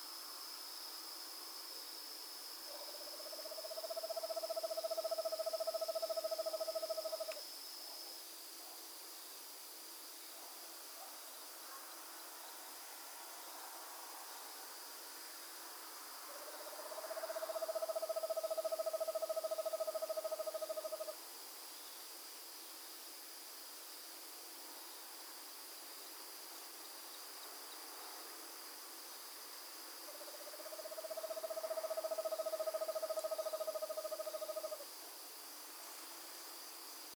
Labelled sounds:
Long-tufted Screech Owl (Megascops sanctaecatarinae)
- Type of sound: song